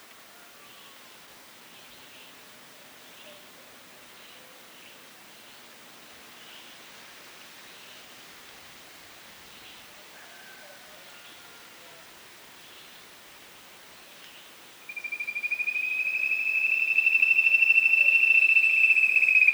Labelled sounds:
Spot-backed Antshrike (Hypoedaleus guttatus)
- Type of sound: song